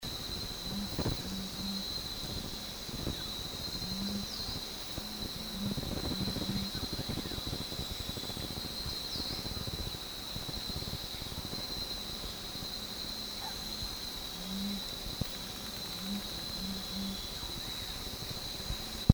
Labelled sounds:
Crestless Curassow (Mitu tomentosum)
- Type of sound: call
- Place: Puerto Lopez, Meta, Colombia
- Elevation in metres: 170
- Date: 2013-03-05 10:00